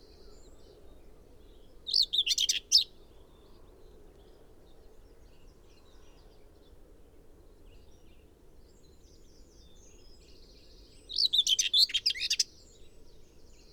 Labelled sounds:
Common Whitethroat (Curruca communis)
- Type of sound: song